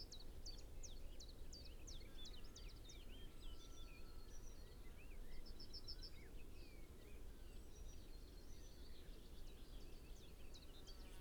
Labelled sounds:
Willow Warbler (Phylloscopus trochilus)